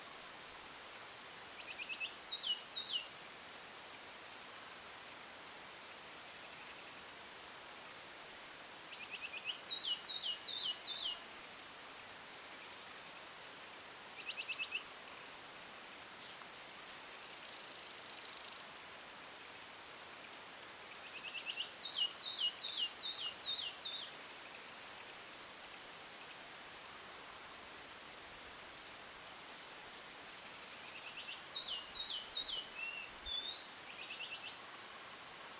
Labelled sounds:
Masked Gnatcatcher (Polioptila dumicola)
- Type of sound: song
- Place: Palmeirante - Tocantins State, Brazil
- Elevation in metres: 200
- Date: 2013-03-03 09:30